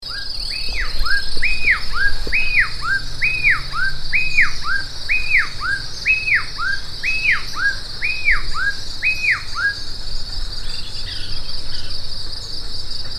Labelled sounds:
Moustached Wren (Pheugopedius genibarbis)
- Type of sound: song
- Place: Reserva Ecológica de Guapi Açu (REGUA), RJ, Brazil
- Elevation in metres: 30
- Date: 2014-08-07 08:10
- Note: Natural song from bird low in shrubs and short-stature trees in restored wetland forest near volunteer grounds, ~20m from mic. Noise below 100Hz filtered and signal amplified several dB